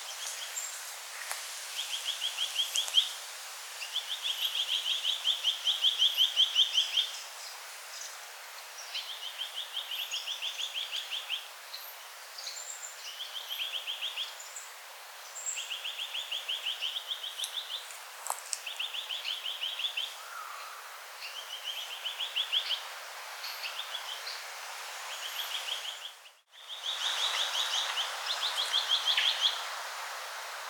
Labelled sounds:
Graceful Honeyeater (Microptilotis gracilis)
- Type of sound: call